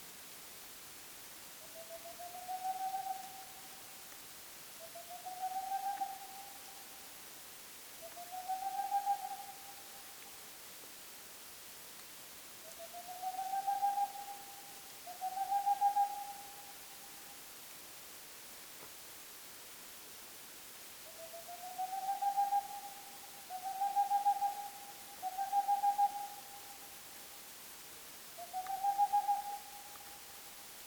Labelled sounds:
Boreal Owl (Aegolius funereus)